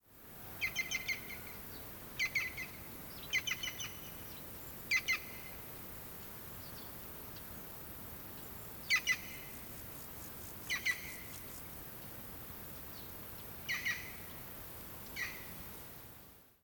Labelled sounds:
European Green Woodpecker (Picus viridis)
- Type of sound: flight call
- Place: Gmina Ustrzyki Dolne (near Brzegi Dolne), bieszczadzki, Województwo podkarpackie, Poland
- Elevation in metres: 440
- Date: 2019-08-04 07:48
- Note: Small mountain village, ZOOM H1